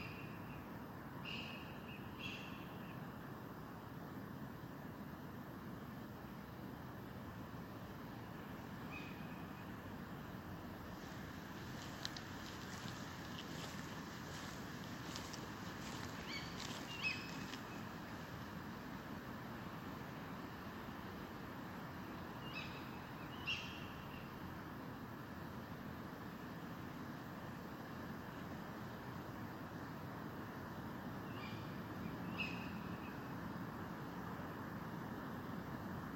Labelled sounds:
Tawny Owl (Strix aluco)
- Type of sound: call